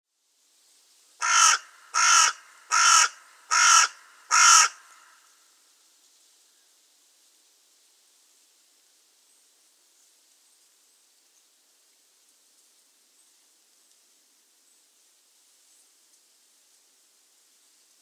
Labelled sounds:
Hooded Crow (Corvus cornix)
- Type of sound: call
- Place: Lümanda vald, Saaremaa, Estonia
- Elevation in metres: 0
- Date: 2017-10-22 16:57
- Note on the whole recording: Two call types. Recorded from webcam Beaver (Kobras), Lümanda vald, Saaremaa, Estonia